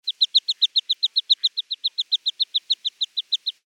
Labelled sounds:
Common Shelduck (Tadorna tadorna)
- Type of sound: call
- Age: nestling
- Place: Powiat pucki, Pomorskie, Poland
- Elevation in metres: 20
- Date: 2020-06-14 16:00